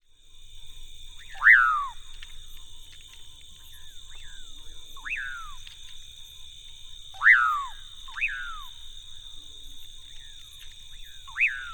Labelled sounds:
Pauraque (Nyctidromus albicollis)
- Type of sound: song
- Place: Welder Wildlife Refuge, San Patricio County, Texas, United States
- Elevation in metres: 12
- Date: 2008-05-28 22:40